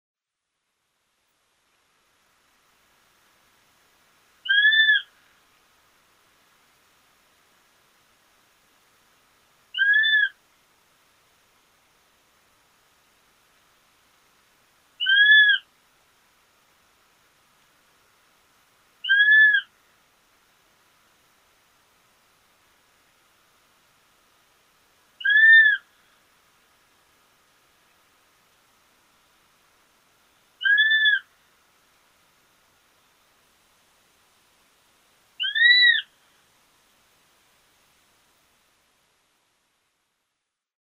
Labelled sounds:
Dusky-capped Flycatcher (Myiarchus tuberculifer)
- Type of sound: call
- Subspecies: atriceps
- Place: Serrania de Acambuco, Tartagal, Salta, Argentina
- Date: 2005-03-29